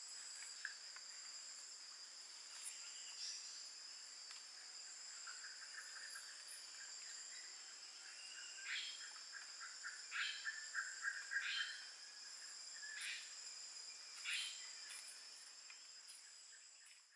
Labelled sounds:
Red-bellied Paradise Flycatcher (Terpsiphone rufiventer)
- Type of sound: call